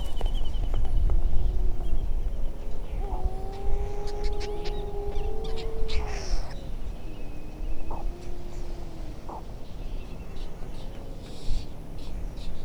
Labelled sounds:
Wedge-tailed Shearwater (Ardenna pacifica)